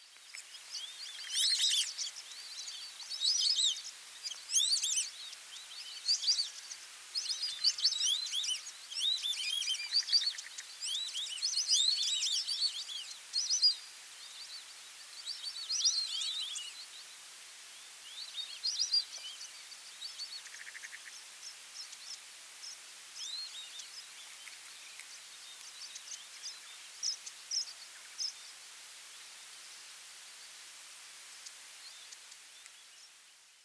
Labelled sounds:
White-faced Whistling Duck (Dendrocygna viduata)
- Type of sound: flight call
- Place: Les Trois Marigots, Saint-Louis, Senegal
- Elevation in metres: 10
- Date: 2014-05-11 08:00
- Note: Ca. 50 birds flying over